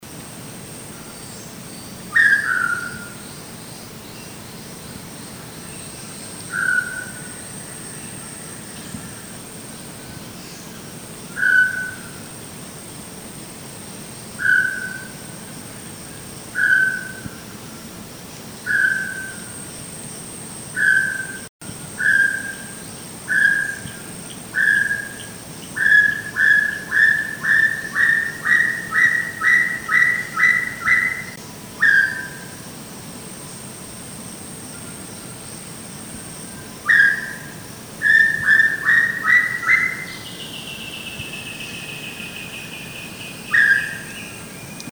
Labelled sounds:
Brown Tinamou (Crypturellus obsoletus)
- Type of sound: song
- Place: Brazil Left bank of Rio Teles Pires, Paranaita, Mato Grosso, Brazil
- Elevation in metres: 170
- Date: 2008-10-03 17:00